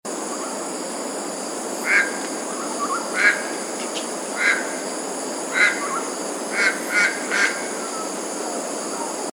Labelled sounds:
Torresian Crow (Corvus orru)
- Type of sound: call
- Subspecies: orru
- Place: Batanta, beach nr Selat Sagawin, Raja Ampat, West Papua, Indonesia
- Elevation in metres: 20
- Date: 2013-07-31 16:53